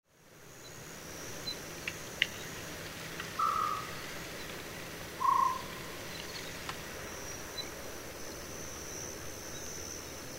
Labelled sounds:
Arabian Scops Owl (Otus pamelae)
- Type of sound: song
- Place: Wadi Darbat, Dhofar, Oman
- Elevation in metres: 280
- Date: 2014-01-04 04:23
- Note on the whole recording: Three different individuals calling out to each other at night in riverine forest. Recording Equipment: Telinga Pro 7 Stereo Dat Mic, Sounddevices 702